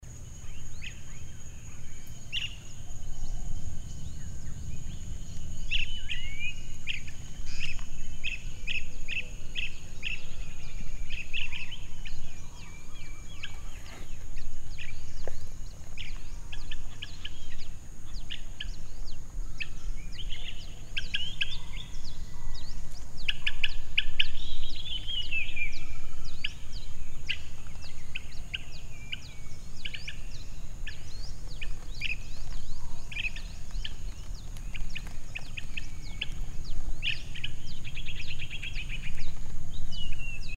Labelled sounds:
Blue-throated Bee-eater (Merops viridis)
- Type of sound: call
- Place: Ko Phra Thong Island Nature Resort, Thailand
- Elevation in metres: 10
- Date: 2016-02-18 08:10
- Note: Chattering between pair of birds working a field of pines in savannah near resort grounds. Signal amplified several dB